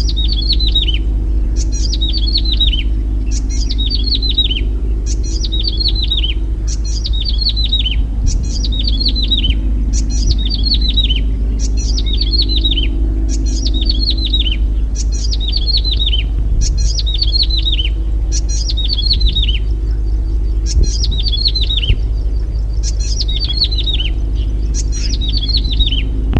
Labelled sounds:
Yellow-bellied Prinia (Prinia flaviventris)
- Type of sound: song